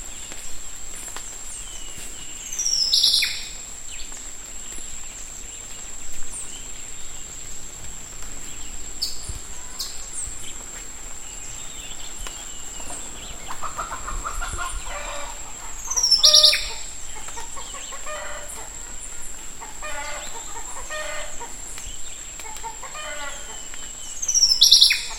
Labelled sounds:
Bay Wren (Cantorchilus nigricapillus)
- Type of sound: song type